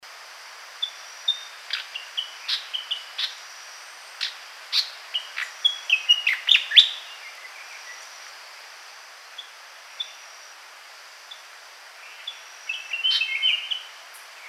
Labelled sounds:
Philippine Pied Fantail (Rhipidura nigritorquis)
- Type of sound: song
- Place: Nug-As Forest, Alcoy, Cebu, Central Visayas, Philippines
- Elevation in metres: 750
- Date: 2020-03-03 12:34